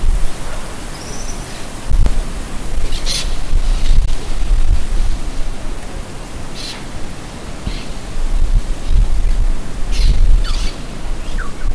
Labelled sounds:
Brown-throated Parakeet (Eupsittula pertinax)
- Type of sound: song
- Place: Aparta Hotel el Oasis, Taganga, Santa Marta, Magdalena, Colombia
- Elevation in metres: 70
- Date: 2017-01-02 06:00
- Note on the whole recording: A large flock about 20 individuals flying near the hotel. Recording distance was 10 meters